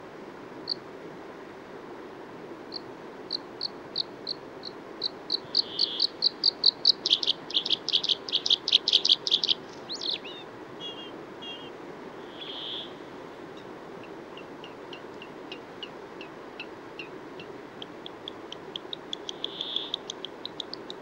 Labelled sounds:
Bluethroat (Luscinia svecica)
- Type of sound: song
- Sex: male
- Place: Between Nordsätern and Storådörren, Berg, Jämtland County, Sweden
- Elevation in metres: 800
- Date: 2012-06-08 15:00